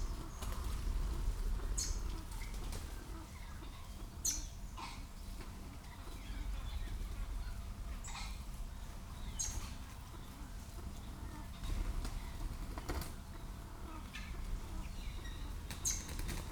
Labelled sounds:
Common Pheasant (Phasianus colchicus)